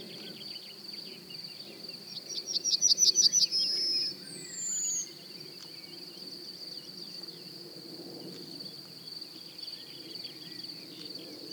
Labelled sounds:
Yellowhammer (Emberiza citrinella)
- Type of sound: song